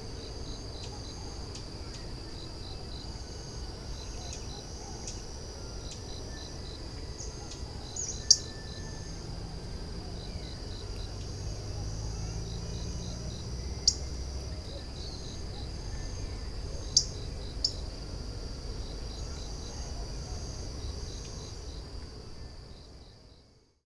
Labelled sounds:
Pallas's Grasshopper Warbler (Helopsaltes certhiola)
- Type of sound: call